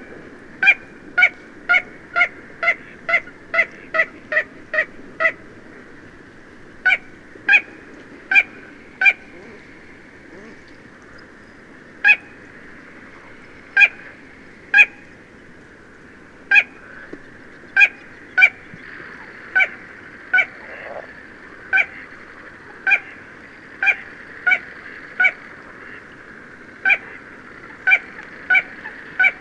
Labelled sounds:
Little Crake (Zapornia parva)
- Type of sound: song